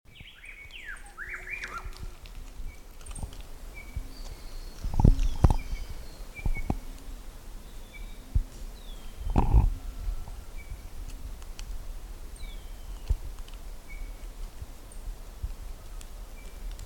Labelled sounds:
Whiskered Wren (Pheugopedius mystacalis)
- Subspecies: mystacalis